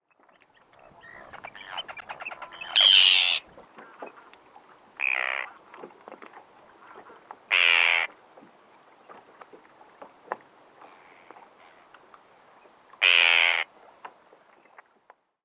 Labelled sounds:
Arctic Tern (Sterna paradisaea)
- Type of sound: alarm call, call
- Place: Rumpo, Vormsi Parish, Lääne maakond, Estonia
- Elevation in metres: 0
- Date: 2021-05-23 06:30